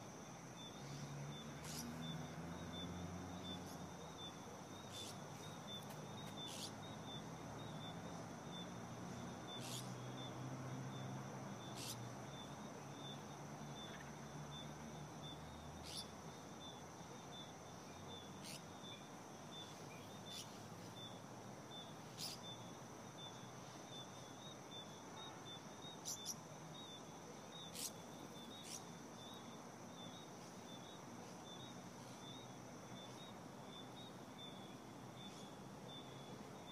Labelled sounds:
White-eyed Slaty Flycatcher (Melaenornis fischeri)
- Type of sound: call
- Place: Nairobi, Nairobi County, Kenya
- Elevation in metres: 1800
- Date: 2017-05-09 19:00
- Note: That call they make when it is dusk